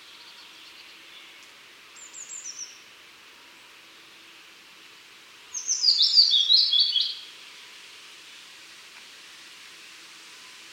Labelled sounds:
European Pied Flycatcher (Ficedula hypoleuca)